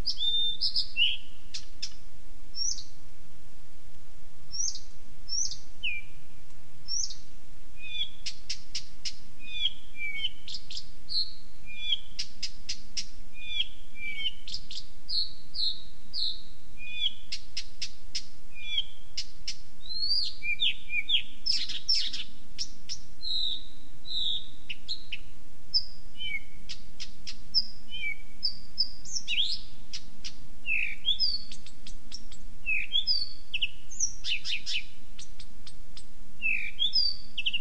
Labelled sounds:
Blyth's Reed Warbler (Acrocephalus dumetorum)
- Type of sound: song